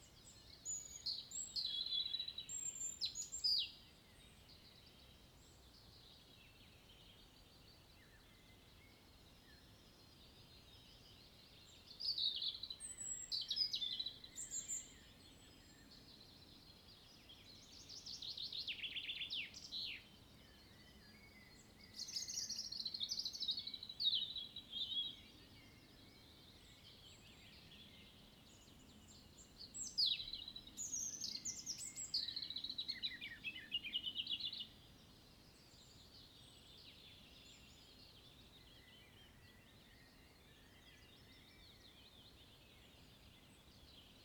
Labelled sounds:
European Robin (Erithacus rubecula)
- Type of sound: song